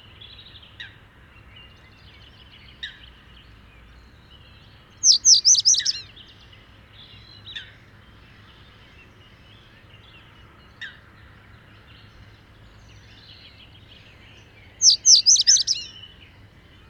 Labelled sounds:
Common Reed Bunting (Emberiza schoeniclus)
- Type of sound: song